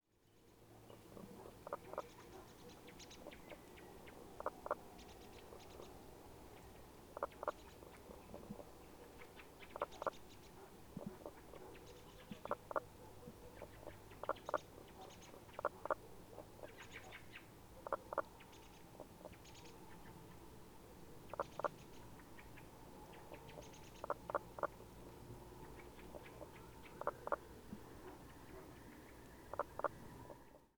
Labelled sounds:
Common Spadefoot (Pelobates fuscus)
- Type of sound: advertisement call
- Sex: male
- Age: adult
- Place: Charbielin, Wielkopolskie Voivodeship, Poland
- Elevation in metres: 90
- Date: 2014-04-12 20:00
- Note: habitat: wet meadows